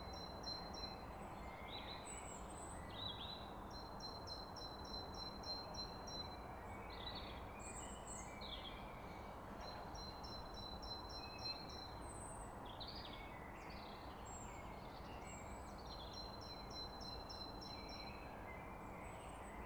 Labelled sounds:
Great Tit (Parus major)
- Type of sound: song